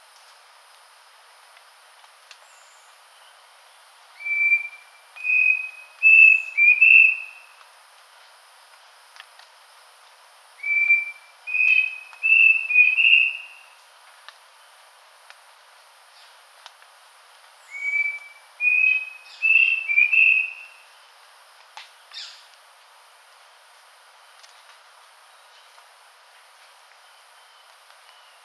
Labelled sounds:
Brush Cuckoo (Cacomantis variolosus)
- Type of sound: song